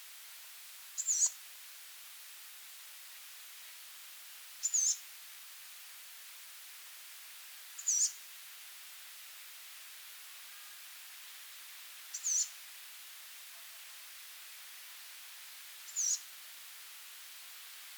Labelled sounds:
Tawny Owl (Strix aluco)
- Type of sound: begging call, duet
- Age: juvenile
- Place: Nowy Sącz, Nowy Sącz, Małopolskie, Poland
- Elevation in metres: 300
- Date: 2021-03-31 22:30